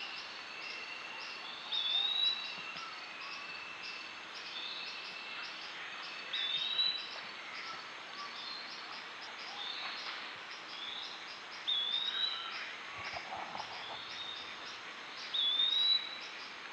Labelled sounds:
Eastern Wood Pewee (Contopus virens)
- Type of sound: call